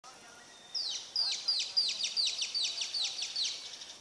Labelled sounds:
Social Flycatcher (Myiozetetes similis)
- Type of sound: call
- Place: Col. Santa Monica, San Pedro Sula, Cortés, Honduras
- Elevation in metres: 80
- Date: 2015-01-29 15:00